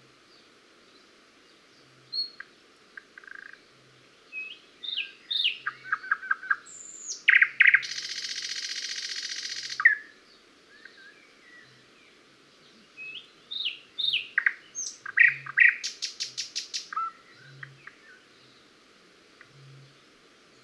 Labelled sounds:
Thrush Nightingale (Luscinia luscinia)
- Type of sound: song